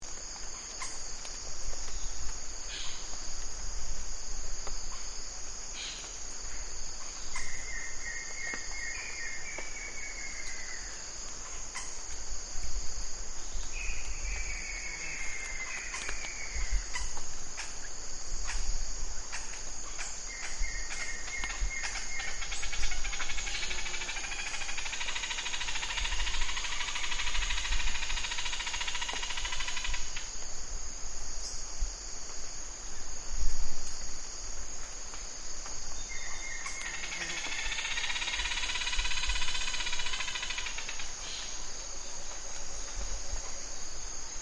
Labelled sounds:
Peruvian Recurvebill (Syndactyla ucayalae)
- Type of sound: call, song
- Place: Manu Learning Center, Madre de Dios, Peru
- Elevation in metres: 500
- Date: 2011-06-22 07:45
- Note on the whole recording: the simple, tight call note and song bouts. birds roving about fallen trees and tangles. 1 km from the lodge grounds in Guadua bamboo growth